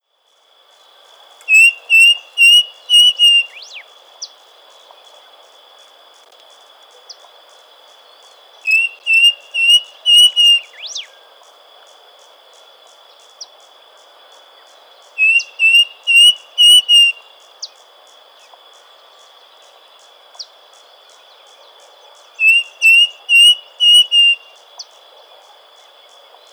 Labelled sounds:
Striped Cuckoo (Tapera naevia)
- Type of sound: song
- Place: San Salvador de Jujuy, Doctor Manuel Belgrano, Jujuy, Argentina
- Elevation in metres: 1300
- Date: 2017-11-21 07:30